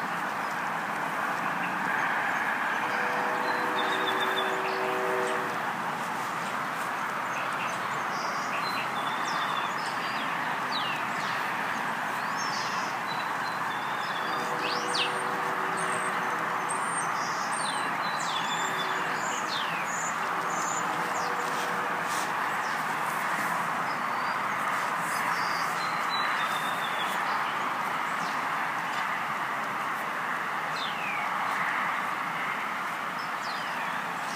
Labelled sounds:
Song Sparrow (Melospiza melodia)